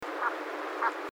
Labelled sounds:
Ross's Goose (Anser rossii)
- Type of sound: call
- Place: Wilmington Island Park, Will County, Illinois, United States
- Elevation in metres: 160
- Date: 2017-01-14 08:14